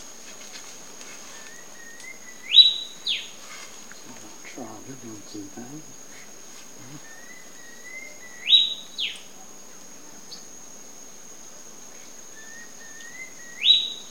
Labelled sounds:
Pale-bellied Mourner (Rhytipterna immunda)
- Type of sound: song
- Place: Floresta Estadual Rio Preto-Jacundá, Machadinho d'Oeste, Rondônia, Brazil
- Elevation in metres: 80
- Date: 2018-07-25 08:30